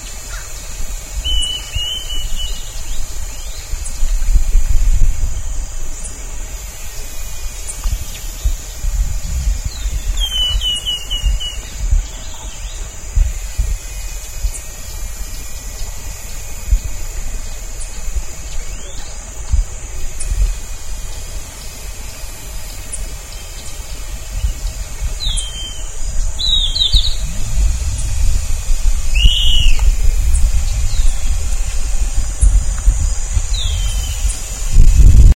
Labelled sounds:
Golden-faced Tyrannulet (Zimmerius chrysops)
- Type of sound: song